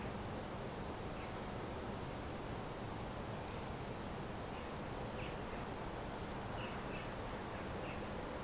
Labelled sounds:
Common Swift (Apus apus)
- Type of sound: flight call
- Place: Great Britain (near Hemel Hempstead), Hertfordshire, England, United Kingdom
- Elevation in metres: 100
- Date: 2020-07-30 05:17
- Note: Recorded on a Tascam DR-05X in my garden